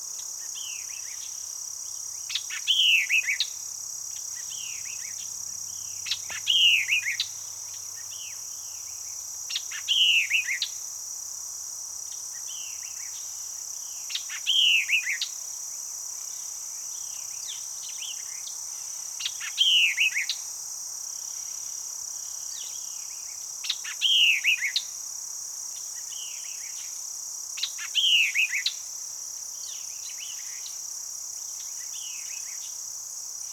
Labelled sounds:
White-eyed Vireo (Vireo griseus)
- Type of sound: song